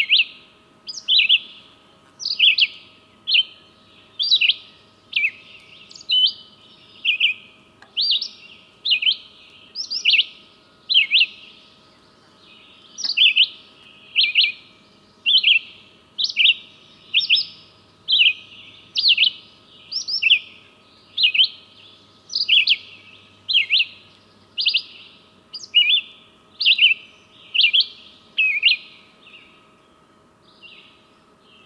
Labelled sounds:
Red-eyed Vireo (Vireo olivaceus)
- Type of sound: song